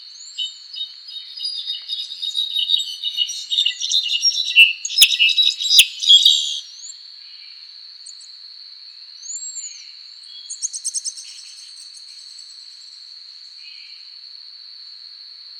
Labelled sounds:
Azure-rumped Tanager (Poecilostreptus cabanisi)